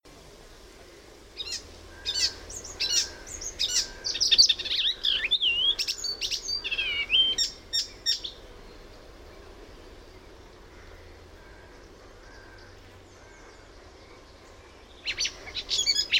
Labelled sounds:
Icterine Warbler (Hippolais icterina)
- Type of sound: song
- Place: Munkahusviken, Karlshamn, Blekinge län, Sweden
- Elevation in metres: 0
- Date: 2023-06-08 12:55